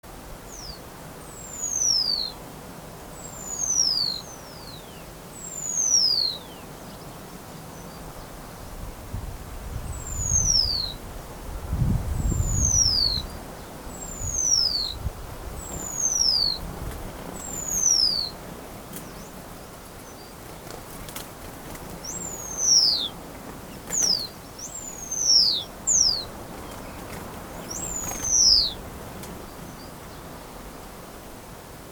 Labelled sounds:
Chinese Penduline Tit (Remiz consobrinus)
- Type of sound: call, song
- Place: Khasanskiy rayon, Primorskiy kray, Russian Federation
- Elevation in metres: 130
- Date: 2015-05-11 10:00